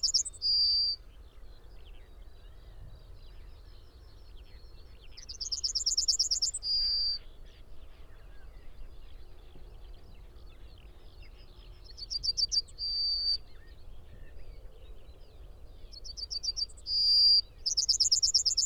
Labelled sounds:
Yellowhammer (Emberiza citrinella)
- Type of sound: song